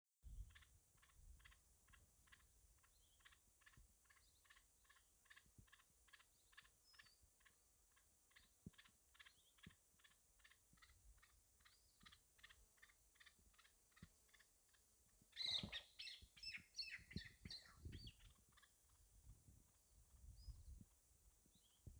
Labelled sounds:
Barbary Partridge (Alectoris barbara)
- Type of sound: alarm call
- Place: Isla de la Gomera (near El Atajo), Santa Cruz de Tenerife, Canarias, Spain
- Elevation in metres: 550
- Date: 2022-03-18 11:19
- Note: Recording not processed